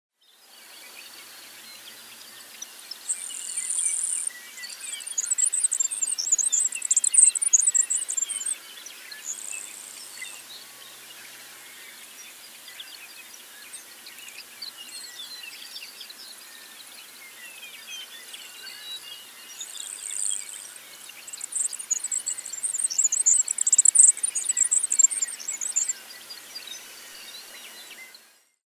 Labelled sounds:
Grasshopper Sparrow (Ammodramus savannarum)
- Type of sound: song
- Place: Bowdoin National Wildlife Refuge, Phillips Co., Montana, United States
- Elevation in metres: 700
- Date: 2015-06-04 07:17